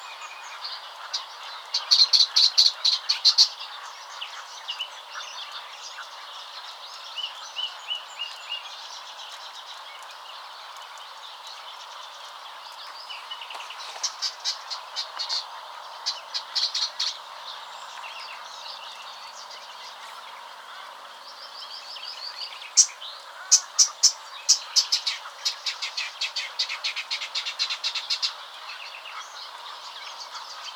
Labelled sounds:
Western Olivaceous Warbler (Iduna opaca)
- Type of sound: call, song
- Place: charca de diego puertas, los palacios, sevilla, andalucía, Spain
- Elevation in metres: 10
- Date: 2018-05-04 21:30